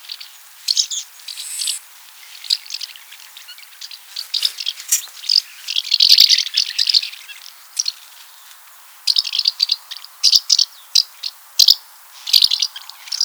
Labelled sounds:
Common House Martin (Delichon urbicum)
- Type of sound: call, flight call, song
- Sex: female, male
- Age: adult
- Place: Oberhauser Weiher (near Thaining), Landsberg/Lech, Oberbayern, Bayern, Germany
- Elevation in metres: 650
- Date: 2023-08-11 10:32
- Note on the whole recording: about 120 this year's and adult House Martins hunt for food over the water and gather on the top of a high old ash tree in the opposite yard